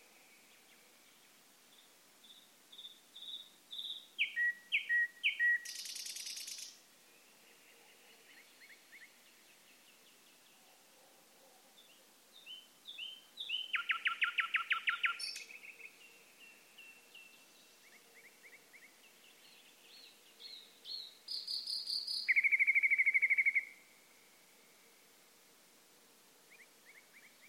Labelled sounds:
Common Nightingale (Luscinia megarhynchos)
- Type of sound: song